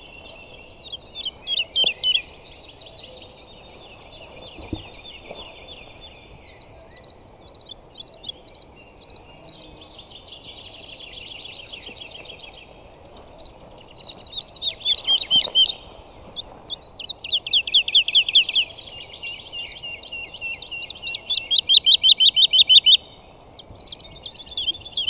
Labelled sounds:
Woodlark (Lullula arborea)
- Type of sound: song